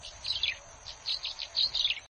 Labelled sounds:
Brown-chested Martin (Progne tapera)
- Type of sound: song
- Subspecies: fusca
- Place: Estancia Malabrigo, east of General Almada, Gualeguaychú, Entre Ríos, Argentina
- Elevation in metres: 40
- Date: 2004-01-22 08:30